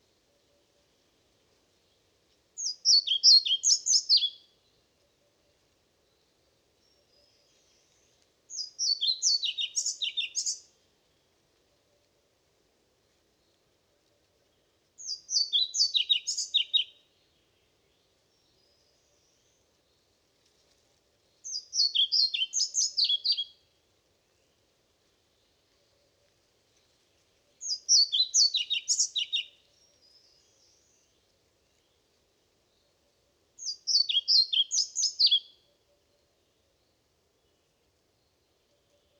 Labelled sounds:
European Pied Flycatcher (Ficedula hypoleuca)
- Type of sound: song